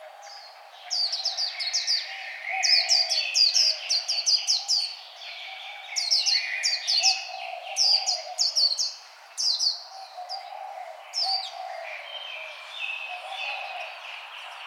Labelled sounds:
Swinhoe's White-eye (Zosterops simplex)
- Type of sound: dawn song